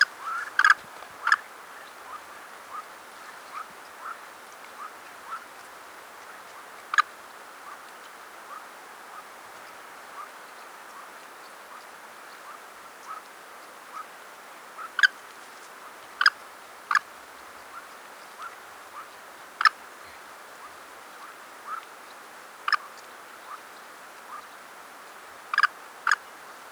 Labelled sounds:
Andean Goose (Chloephaga melanoptera)